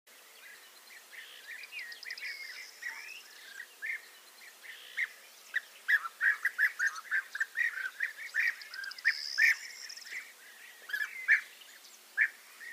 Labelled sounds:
European Bee-eater (Merops apiaster)
- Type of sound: begging call, call, flight call, song
- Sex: female, male
- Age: juvenile
- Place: cortijo los carrizos, castilblanco de los arroyos, sevilla, andalucía, Spain
- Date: 2016-05-25
- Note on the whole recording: Parte 1 de 3. Grabación realizada en el portal de entrada de una gran hacienda que consta de una gran explanada de cemento, una tapia alta semiciruclar y varias cancelas así como un cable de alta tensión. La convinación de estos factores, un área despejada y posaderos altos, hace que sea el lugar elegido por un gran grupo de abejarucos para sus cortejos. Además se oyen otras especies, entre ellas algunas golondrinas que presumiblemente anidan en alguna casa de la zona